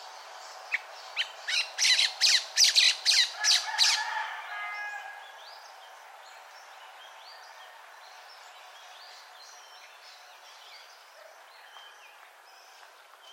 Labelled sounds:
Streak-breasted Bulbul (Hypsipetes siquijorensis)
- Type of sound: call
- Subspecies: siquijorensis
- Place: San Juan, Siquijor, Central Visayas, Philippines
- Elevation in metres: 10
- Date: 2016-05-19 06:30